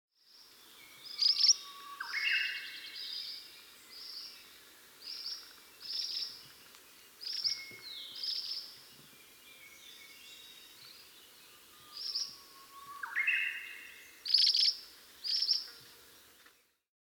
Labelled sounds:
Ashy Minivet (Pericrocotus divaricatus)
- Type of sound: flight call
- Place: Karuizawa forest, Nagano Prefecture, Japan
- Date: 2015-05-18 7:00